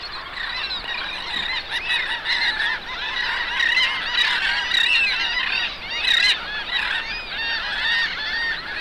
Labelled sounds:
Royal Tern (Thalasseus maximus)
- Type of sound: call
- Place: Bolivar Flats, TX, United States
- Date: 1999-04-08 07:00
- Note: ID certainty 90%. (Archiv. tape 74 side A track 36 seq. A)